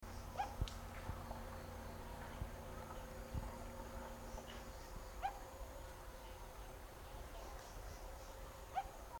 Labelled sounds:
Coppersmith Barbet (Psilopogon haemacephalus)
- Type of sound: call
- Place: Kiat Ngong wetland, Laos
- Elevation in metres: 150
- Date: 2008-12-19 16:00